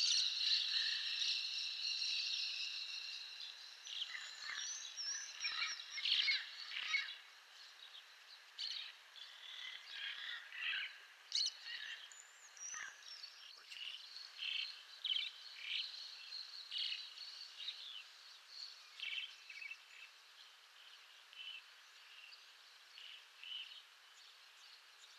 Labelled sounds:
Southern Martin (Progne elegans)
- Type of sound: call